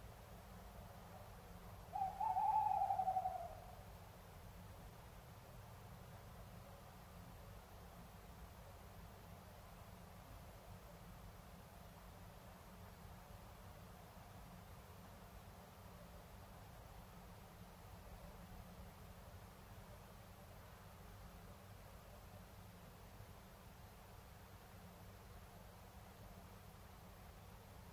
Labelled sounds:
Tawny Owl (Strix aluco)
- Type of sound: song